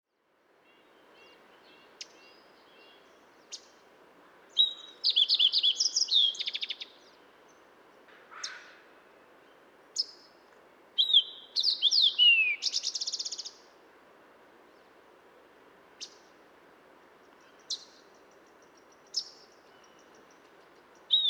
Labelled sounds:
Sooty Fox Sparrow (Passerella unalaschcensis)
- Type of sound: song
- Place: Seward, Kenai Peninsula Borough, Alaska, United States
- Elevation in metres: 30
- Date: 2017-06-17 05:27